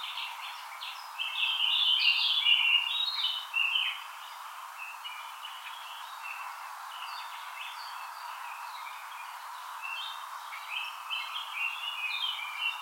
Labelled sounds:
Eurasian Blackcap (Sylvia atricapilla)
- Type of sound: song